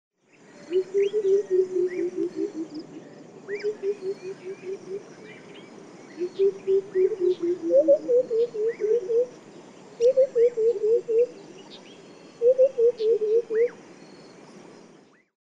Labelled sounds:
Senegal Coucal (Centropus senegalensis)
- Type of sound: song
- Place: Kombo South, West Coast Region, Gambia
- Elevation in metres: 10
- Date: 2018-06-27 06:30